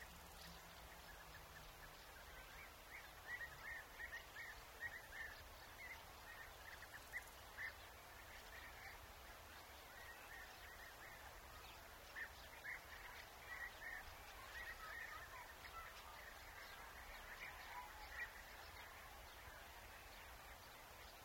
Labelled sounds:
European Bee-eater (Merops apiaster)